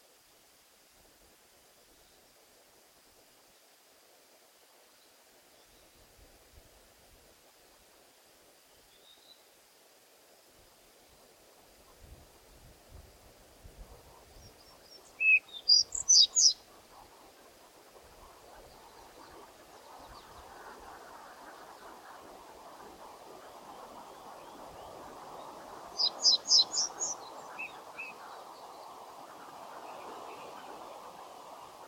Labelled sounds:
Semicollared Flycatcher (Ficedula semitorquata)
- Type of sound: song